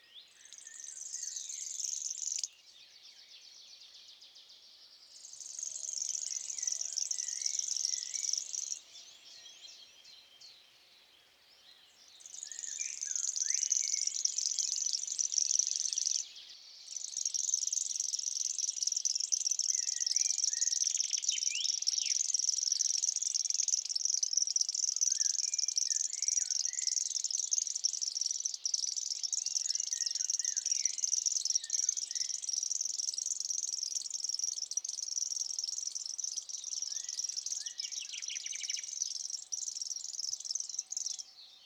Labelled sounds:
Common Grasshopper Warbler (Locustella naevia)
- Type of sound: song, subsong
- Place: Arrondissement de Montbard (near Sainte-Colombe), Côte-d'Or, Bourgogne-Franche-Comté, France
- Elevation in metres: 460
- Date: 2023-05-04 07:00
- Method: in the hand